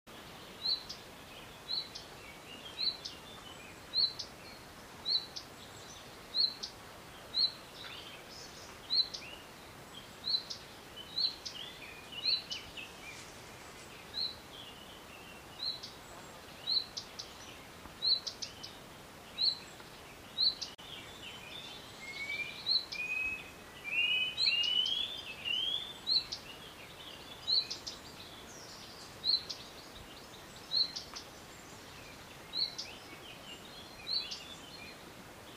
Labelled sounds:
Common Redstart (Phoenicurus phoenicurus)
- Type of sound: call
- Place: ruta galaroza-castaños del robledo, huelva, andalucía, Spain
- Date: 2015-06-07